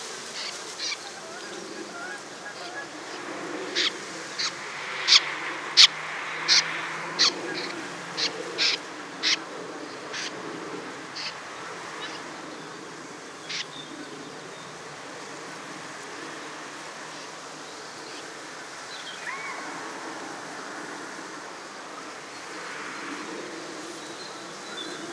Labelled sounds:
Common Snipe (Gallinago gallinago)
- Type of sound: flight call
- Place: Gif-sur-Yvette, Essonne, Île-de-France, France
- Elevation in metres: 70
- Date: 2020-02-23 19:00